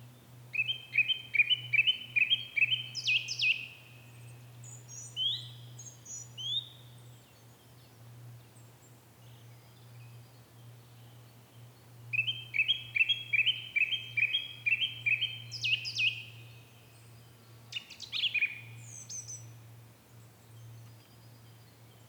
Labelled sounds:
Song Thrush (Turdus philomelos)
- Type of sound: song